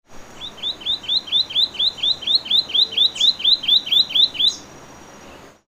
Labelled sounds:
Scrub Greenlet (Hylophilus flavipes)
- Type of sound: song
- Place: Finca Ecoturística San Javier, vereda Chucuni, Ibagué, Tolima, Colombia
- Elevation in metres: 700
- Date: 2021-07-16 07:15